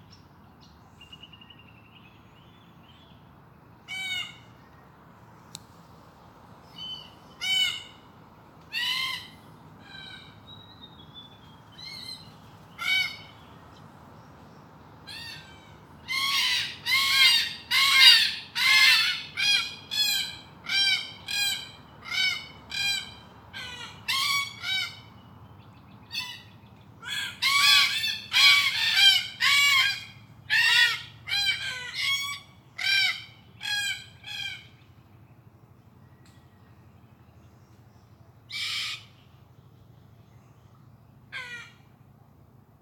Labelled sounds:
Red-tailed Black Cockatoo (Calyptorhynchus banksii)